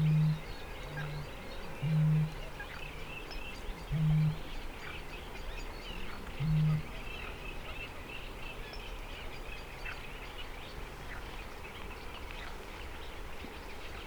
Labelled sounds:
Eurasian Bittern (Botaurus stellaris)
- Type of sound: song